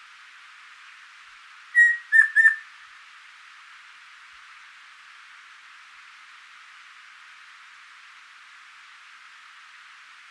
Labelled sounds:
Bay Antpitta (Grallaria capitalis)
- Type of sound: song